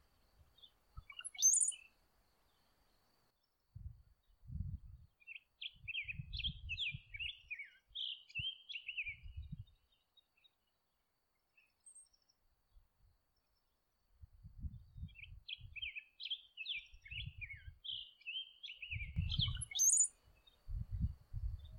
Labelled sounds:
Brown-headed Cowbird (Molothrus ater)
- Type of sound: song
- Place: Rd 41, Rumsey, Yolo County, California, United States
- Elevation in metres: 160
- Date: 2017-04-22 10:30